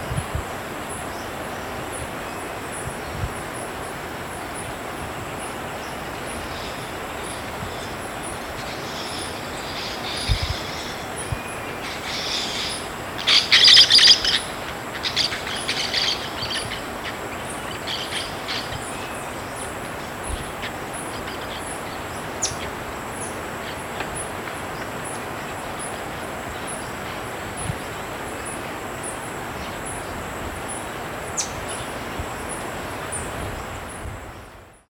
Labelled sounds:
Yellow-green Tanager (Bangsia flavovirens)
- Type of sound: call